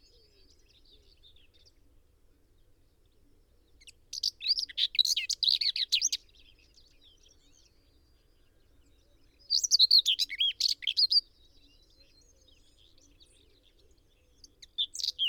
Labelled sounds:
Common Whitethroat (Curruca communis)
- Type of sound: song